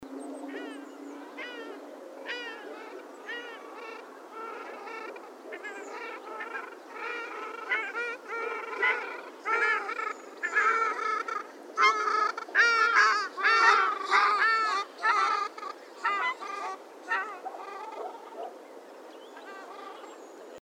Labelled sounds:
Ruddy Shelduck (Tadorna ferruginea)
- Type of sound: call, flight call
- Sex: female, male
- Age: adult
- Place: Gebrande Kamp, Milsbeek, Netherlands
- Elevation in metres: 10
- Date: 2022-10-29 09:00
- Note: Group of 11